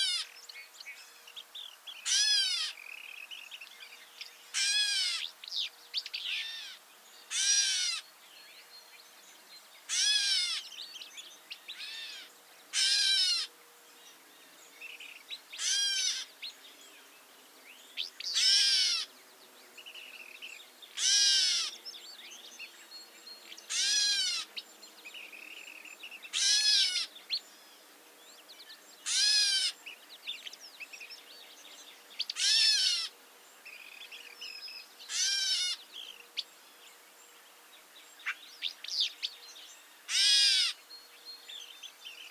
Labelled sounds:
Willow Flycatcher (Empidonax traillii)
- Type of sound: call